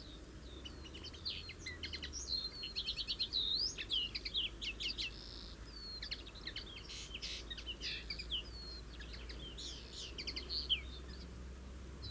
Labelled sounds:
Common Linnet (Linaria cannabina)
- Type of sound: song